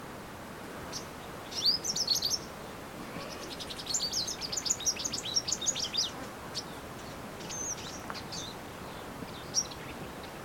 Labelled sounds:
Purple Sunbird (Cinnyris asiaticus)
- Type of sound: song
- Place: Al Khadra, Ash Sharqiyah North Governorate, Oman
- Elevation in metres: 460
- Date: 2023-10-25 12:00